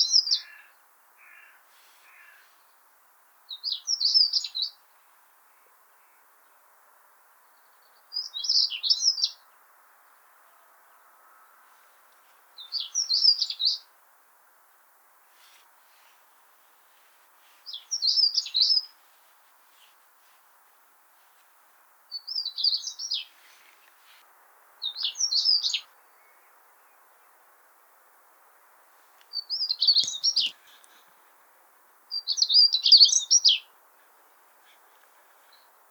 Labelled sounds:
European Stonechat (Saxicola rubicola)